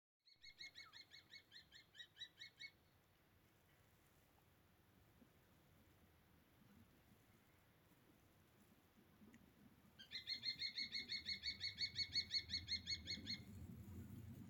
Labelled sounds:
Common Kestrel (Falco tinnunculus)
- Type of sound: call
- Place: Yu Shu Zang Zu Zi Zhi Zhou, Qing Hai Sheng, China
- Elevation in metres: 4300
- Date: 2023-06-23 11:05